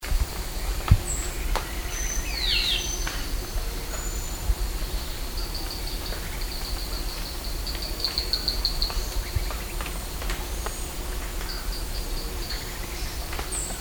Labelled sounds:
Band-tailed Manakin (Pipra fasciicauda)
- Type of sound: song
- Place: Serra de Baturité, Ceará, Brazil
- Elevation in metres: 800
- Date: 1998-03-16 08:25
- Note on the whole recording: Forest near Hotel Remanso